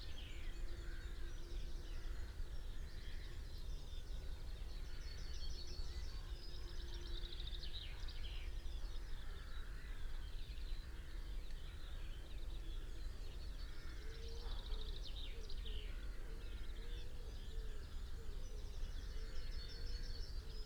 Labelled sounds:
Carrion Crow (Corvus corone)